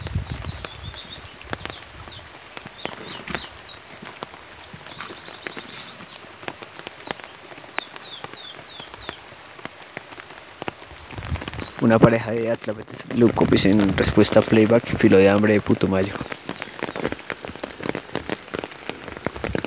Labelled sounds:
White-rimmed Brushfinch (Atlapetes leucopis)
- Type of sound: song